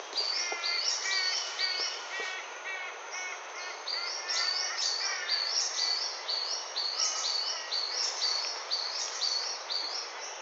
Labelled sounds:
Red-capped Forest Warbler (Artisornis metopias)
- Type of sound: call
- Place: Vikongwa camp and general area, Ndundulu, Udzungwa Mts, Tanzania
- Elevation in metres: 1435
- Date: 2018-11-01 12:01
- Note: Volume increase and high pass filter as well as aggressive low filter applied using Audacity. A duet btw the pair members